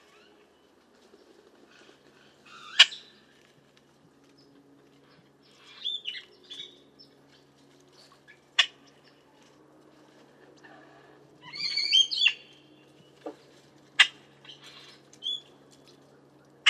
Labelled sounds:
Great-tailed Grackle (Quiscalus mexicanus)